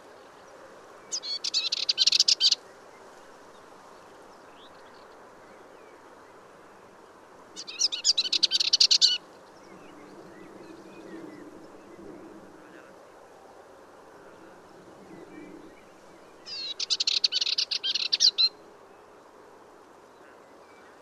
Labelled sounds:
Sardinian Warbler (Curruca melanocephala)
- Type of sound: song